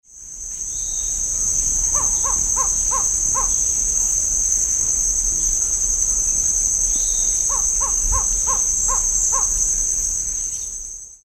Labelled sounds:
Slaty-tailed Trogon (Trogon massena)
- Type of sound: subsong
- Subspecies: australis
- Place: Esmeraldas: La Pampa near Cayapas-Mataje Ecological Reserve, Ecuador
- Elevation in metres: 5
- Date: 1999-12-16